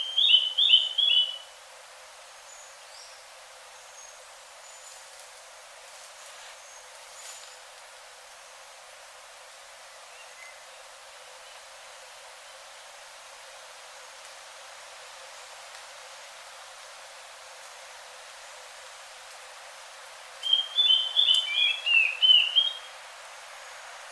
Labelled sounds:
Willis's Antbird (Cercomacroides laeta)